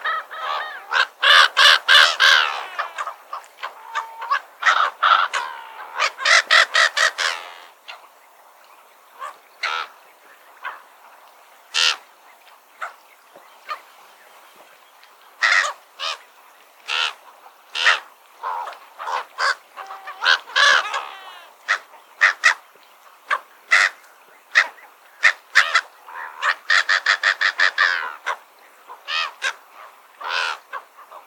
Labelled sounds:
Slender-billed Gull (Chroicocephalus genei)
- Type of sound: call